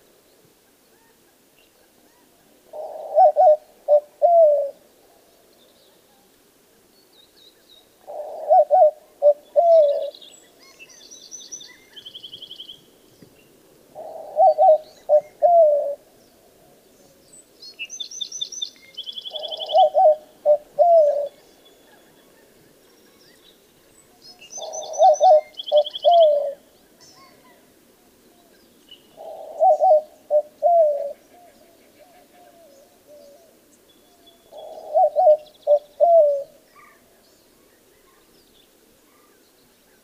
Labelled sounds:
White-winged Dove (Zenaida asiatica)
- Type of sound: song